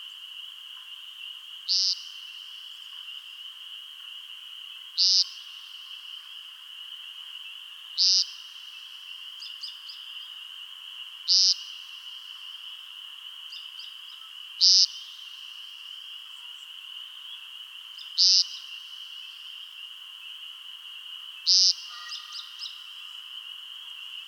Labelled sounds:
American Woodcock (Scolopax minor)
- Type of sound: song